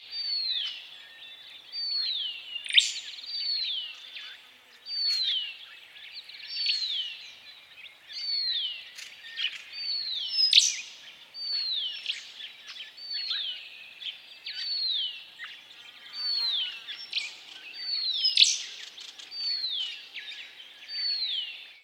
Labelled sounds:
Horsfield's Bronze Cuckoo (Chrysococcyx basalis)
- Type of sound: song
- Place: Irymple, New South Wales, Australia
- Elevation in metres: 190
- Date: 2013-10-18 11:00